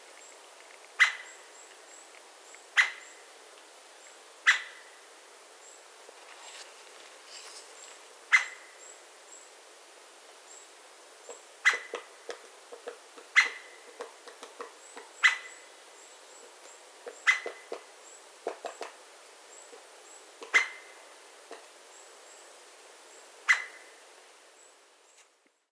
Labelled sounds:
Great Spotted Woodpecker (Dendrocopos major)
- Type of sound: call
- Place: Grünenbergpass, Bern, Switzerland
- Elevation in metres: 1600
- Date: 2021-09-29 11:30